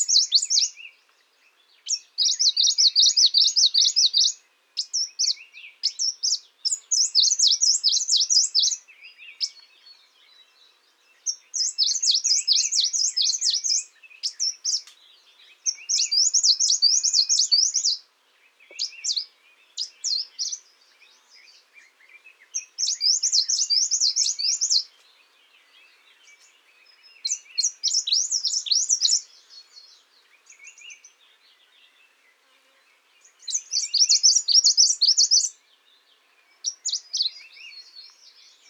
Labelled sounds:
Hartert's Leaf Warbler (Phylloscopus goodsoni)